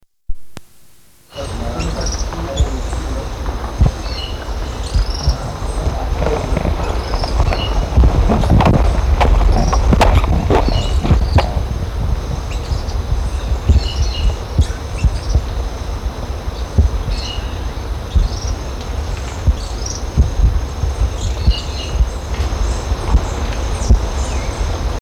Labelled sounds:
Ecuadorian Tyrannulet (Phylloscartes gualaquizae)
- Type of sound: call
- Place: Affluente, Amazonas, Peru
- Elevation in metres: 1360
- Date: 2007-10-06 13:00
- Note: Juvenile food begging calls to both parents